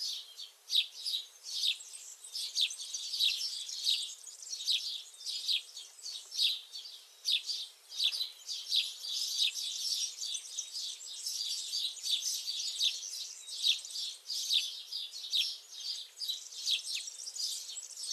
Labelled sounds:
House Sparrow (Passer domesticus)